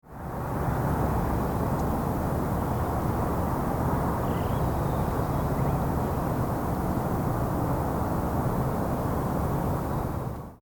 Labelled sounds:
Spotted Crake (Porzana porzana)
- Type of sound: flight call, nocturnal flight call
- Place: Helsinki, Helsinki, Uusimaa, Finland
- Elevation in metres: 40
- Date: 2019-04-24 01:30